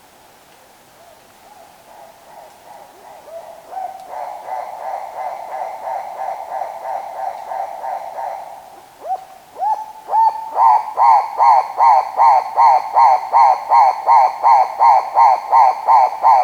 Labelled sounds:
Livingstone's Turaco (Tauraco livingstonii)
- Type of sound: song
- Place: Suni camp, Chita Forest, southern Udzungwa Scarp, Tanzania
- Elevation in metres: 1502
- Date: 2019-07-14 06:28